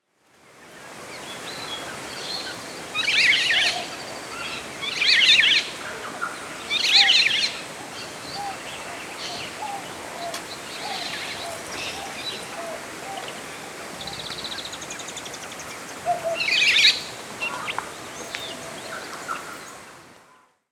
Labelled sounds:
White-bellied Cuckooshrike (Coracina papuensis)
- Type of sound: song
- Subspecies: oriomo
- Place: Twelve Mile Lagoon, Lakefield National Park, Queensland, Australia
- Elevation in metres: 50
- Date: 2018-09-04 10:00